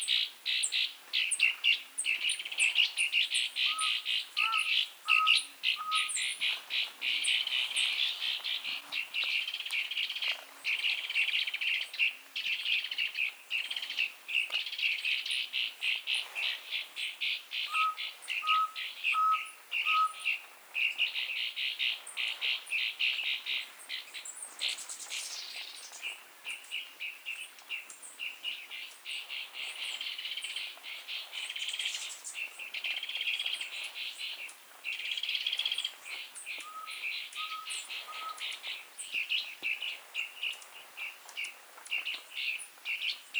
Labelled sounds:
Yungas Pygmy Owl (Glaucidium bolivianum)
- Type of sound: song